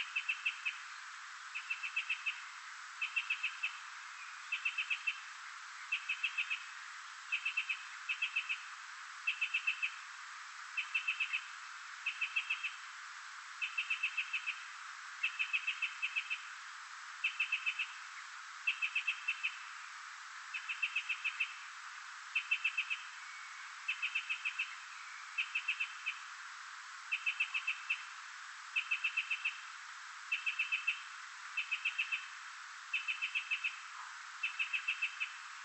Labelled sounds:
Red Crossbill (Loxia curvirostra)
- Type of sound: call